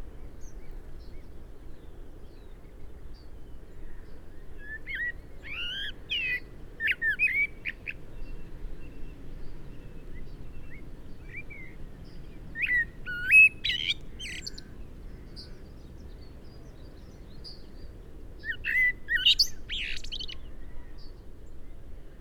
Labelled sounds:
Common Blackbird (Turdus merula)
- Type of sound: song